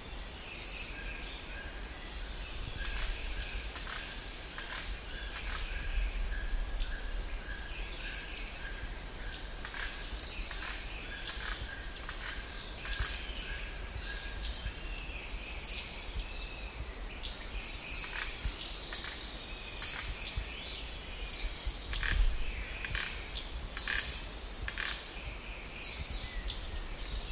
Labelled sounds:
Yellow-eared Toucanet (Selenidera spectabilis)
- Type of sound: song